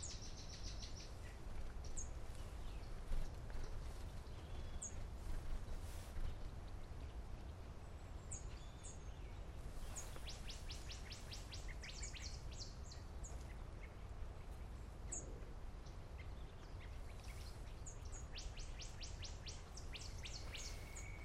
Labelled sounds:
Stripe-headed Antpitta (Grallaria andicolus)
- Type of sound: song